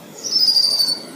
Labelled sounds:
European Serin (Serinus serinus)
- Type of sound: call
- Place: Munich (near Garching), Oberbayern, Bayern, Germany
- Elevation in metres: 480
- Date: 2015-07-13 14:00
- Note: Bird not seen, but sound was coming from the top of a tree. Recorded with iPhone, noise filtered with Audacity. Mystery recording. Does anyone know what species this is? edit: now identified as European Serin